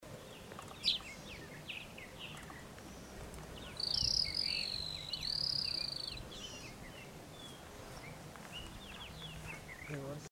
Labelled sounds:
House Sparrow (Passer domesticus)
- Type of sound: call, song
- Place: Manglares - Faro Punta Gallina - Uribia, La Guajira, Colombia
- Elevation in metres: 0
- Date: 2021-12-21 06:30